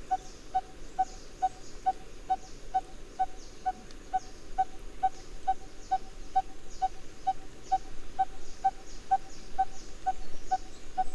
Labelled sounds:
Coppersmith Barbet (Psilopogon haemacephalus)
- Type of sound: call